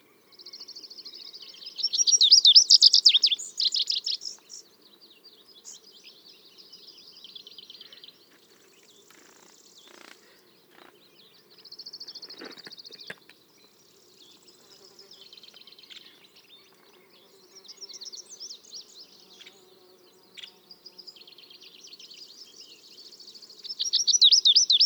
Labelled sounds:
Rufous-crowned Sparrow (Aimophila ruficeps)
- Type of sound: song